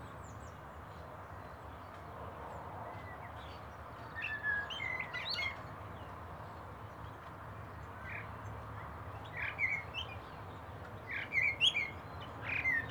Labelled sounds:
Common Blackbird (Turdus merula)